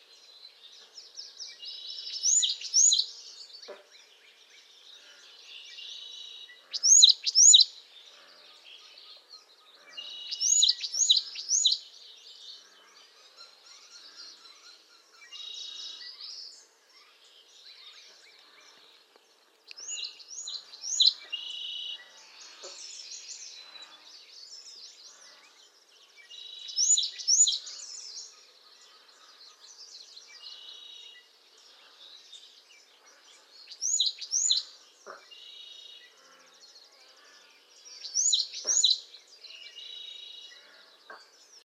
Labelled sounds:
Bewick's Wren (Thryomanes bewickii)
- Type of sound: song